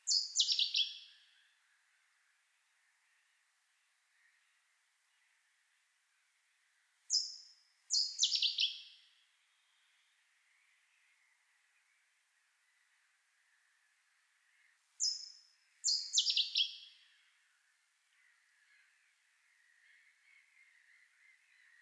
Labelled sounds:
Cetti's Warbler (Cettia cetti)
- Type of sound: Night song